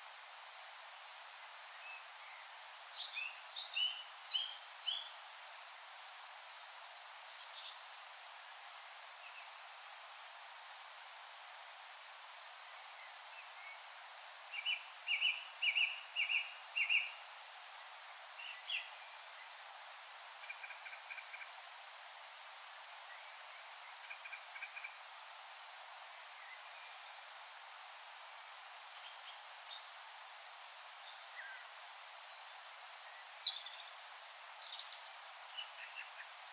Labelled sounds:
Song Thrush (Turdus philomelos)
- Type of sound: song